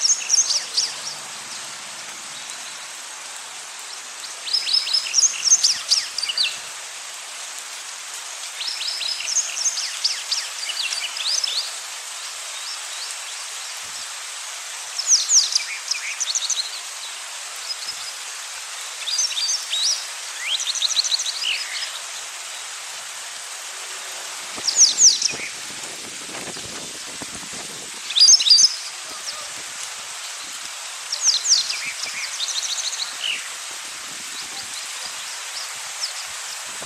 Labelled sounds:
White-browed Wagtail (Motacilla maderaspatensis)
- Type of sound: song